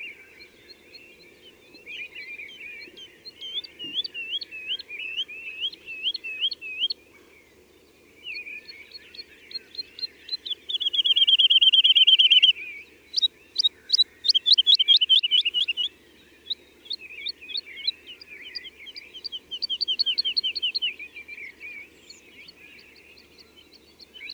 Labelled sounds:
Woodlark (Lullula arborea)
- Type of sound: song